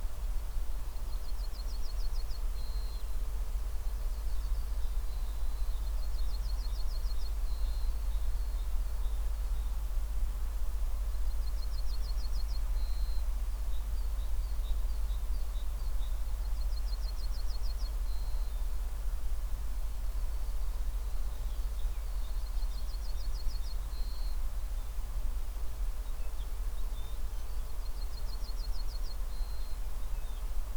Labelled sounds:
Yellowhammer (Emberiza citrinella)
- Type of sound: dawn song
- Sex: male
- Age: adult
- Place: Kristinelund, Mörbylånga Municipality, Kalmar län, Sweden
- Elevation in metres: 20
- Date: 2022-05-18 04:19